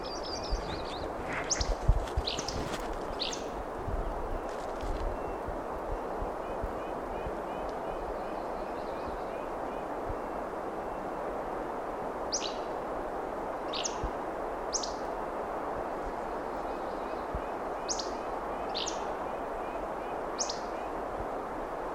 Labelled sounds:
Hammond's Flycatcher (Empidonax hammondii)
- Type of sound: song